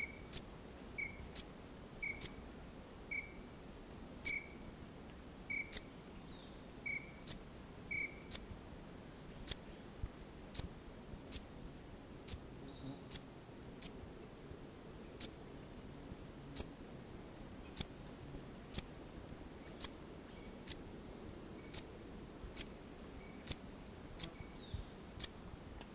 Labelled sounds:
Black-capped Pygmy Tyrant (Myiornis atricapillus)
- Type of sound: call